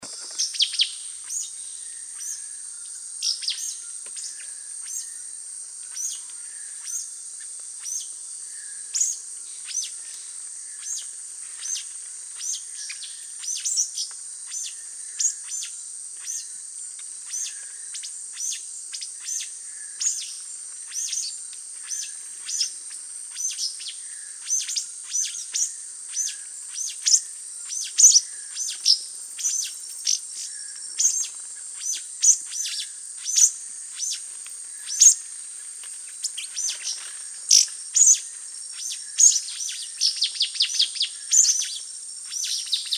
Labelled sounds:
Yellow-green Grosbeak (Caryothraustes canadensis)
- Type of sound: call, song
- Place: 10km southeast of Borba, AM, Brazil
- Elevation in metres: 40
- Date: 2004-08-14 17:12
- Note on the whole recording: terra firme forest - natural sounds of flock of about 10 birds